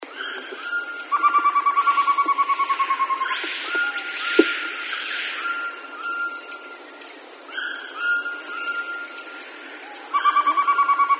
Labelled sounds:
Amazonian Pygmy Owl (Glaucidium hardyi)
- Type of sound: song
- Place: Fazenda Hiroshima, Juara, MT, Brazil
- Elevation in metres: 330
- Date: 2009-05-20 09:34